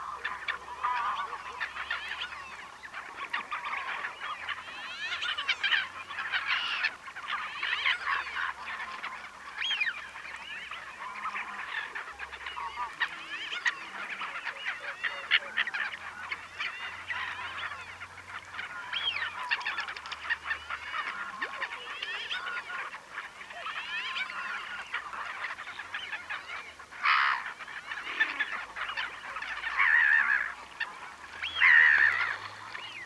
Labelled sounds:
Common Pochard (Aythya ferina)
- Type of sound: nocturnal flight call, song
- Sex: male
- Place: Arrondissement de Sarrebourg-Château-Salins (near Tarquimpol), Moselle, Grand Est, France
- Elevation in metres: 220
- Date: 2023-02-12 07:00